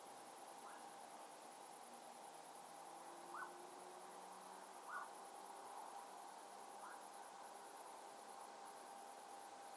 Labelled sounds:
Black-crowned Night Heron (Nycticorax nycticorax)
- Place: Coulaines, Sarthe, Pays de la Loire, France
- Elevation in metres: 50
- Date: 2020-04-21 23:00